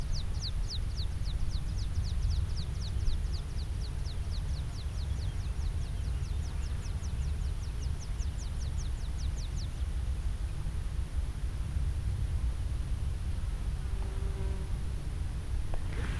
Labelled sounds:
Water Pipit (Anthus spinoletta)
- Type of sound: song
- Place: Trento, Trentino, Trentino-Alto Adige, Italy
- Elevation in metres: 2000
- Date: 2020-07-04 09:00